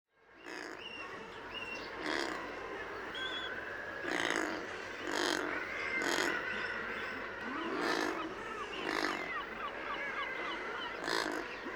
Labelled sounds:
Razorbill (Alca torda)
- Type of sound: call
- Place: Stora Karlsö, Gotland, Sweden
- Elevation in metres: 30
- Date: 2018-07-06 20:40
- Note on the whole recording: Call from breeding clif